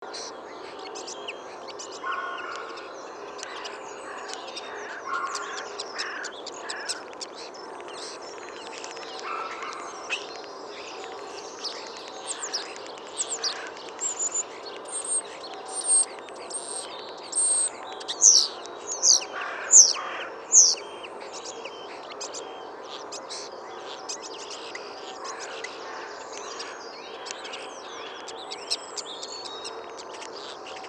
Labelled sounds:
Common Starling (Sturnus vulgaris)
- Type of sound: song
- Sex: male
- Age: adult
- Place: Bois de Vincennes, Paris, Île-de-France, France
- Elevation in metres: 60
- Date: 2020-03-08 09:30